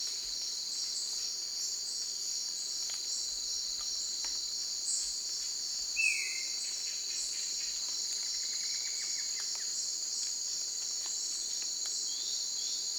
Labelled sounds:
Tschudi's Woodcreeper (Xiphorhynchus chunchotambo)
- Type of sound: call
- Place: Allpahuayo Mishana Reserve, Loreto, Peru
- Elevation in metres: 140
- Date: 2018-08-12 09:30